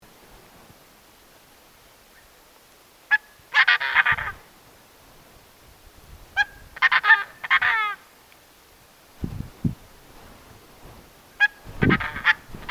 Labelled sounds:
Coscoroba Swan (Coscoroba coscoroba)
- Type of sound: alarm call, call
- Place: Meseta Lago Strobel, Santa Cruz Province, Argentina
- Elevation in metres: 1100
- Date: 2019-02-10 15:30
- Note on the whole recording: About 150m away. 3 pairs apparently alarming at my approach